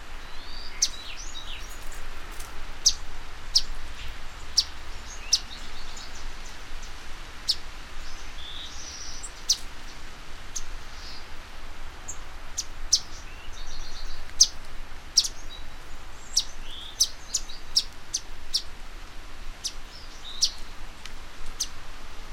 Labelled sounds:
American Yellow Warbler (Setophaga aestiva)
- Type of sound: call